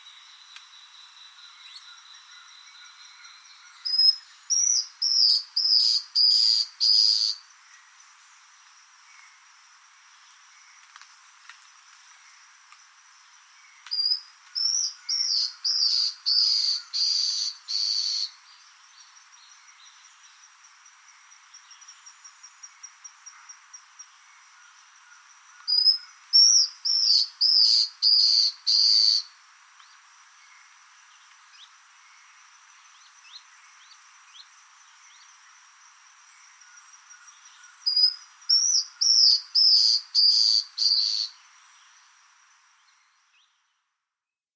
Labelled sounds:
Scaled Antbird (Drymophila squamata)
- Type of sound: song